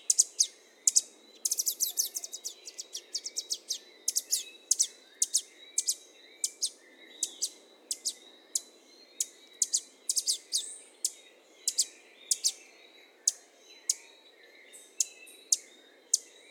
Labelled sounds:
St. Lucia Warbler (Setophaga delicata)
- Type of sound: begging call